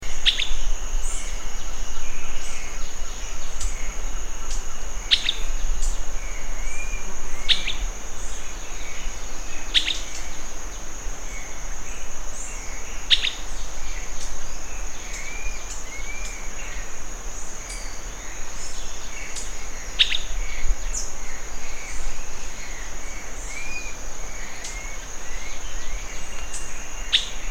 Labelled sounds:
Streaked Flycatcher (Myiodynastes maculatus)
- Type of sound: call
- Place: Waldenor (West REGUA), RJ, Brazil
- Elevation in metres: 300
- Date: 2014-09-27 08:21